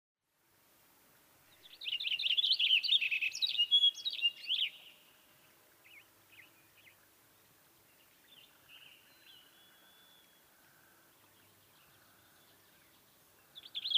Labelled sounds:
Cassin's Finch (Haemorhous cassinii)
- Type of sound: song
- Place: Mono Lake, south end, California, United States
- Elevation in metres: 2000
- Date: 2013-05-15 09:07
- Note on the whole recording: in mature, open Jeffrey Pine forest